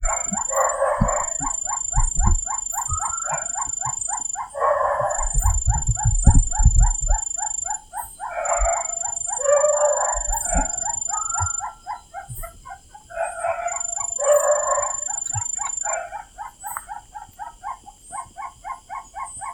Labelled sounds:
Speckled Boobook (Ninox punctulata)
- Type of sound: song
- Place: Bontoa, Kabupaten Maros, Sulawesi Selatan, Indonesia
- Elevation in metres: 10
- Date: 2017-03-24 19:30
- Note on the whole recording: Noise Reduction/Amplify filters applied Background barking dogs